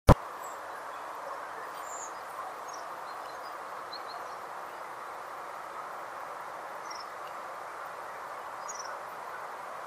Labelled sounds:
European Serin (Serinus serinus)
- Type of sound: flight call
- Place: Leersumse Veld, Netherlands
- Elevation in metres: 20
- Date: 2020-10-12 08:30